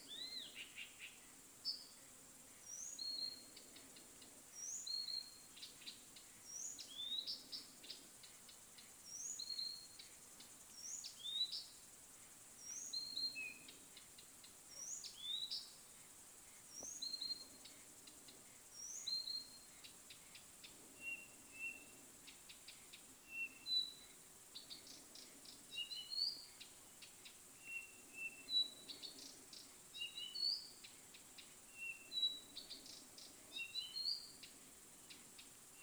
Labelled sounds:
Blyth's Reed Warbler (Acrocephalus dumetorum)
- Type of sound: song